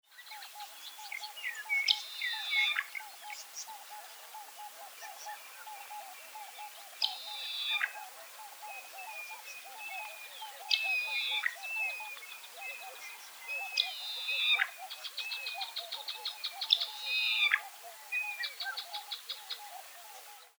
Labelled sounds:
Croaking Cisticola (Cisticola natalensis)
- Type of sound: song
- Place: Bugungu Airstrip, Murchinson Falls National Park, Uganda
- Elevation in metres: 750
- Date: 2015-03-12 08:12
- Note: Same individual as in XC289272. Habitat: wooded grassland, dry woodland